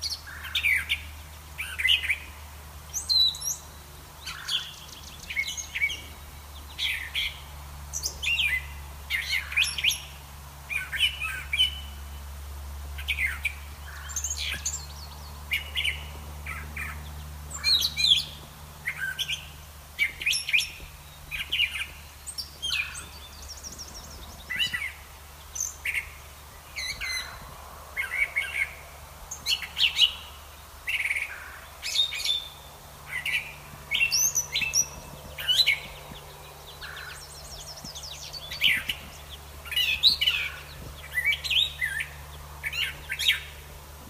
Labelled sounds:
Brown Thrasher (Toxostoma rufum)
- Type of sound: song